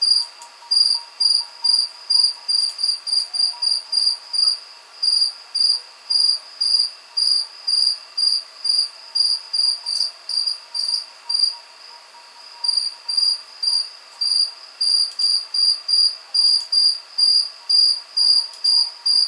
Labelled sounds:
Field Cricket (Gryllus campestris)